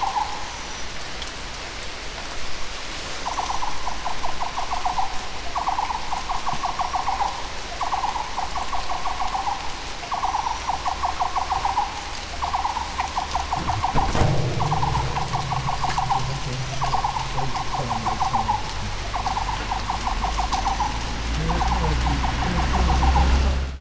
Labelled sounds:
Chinese Barbet (Psilopogon faber)
- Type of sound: song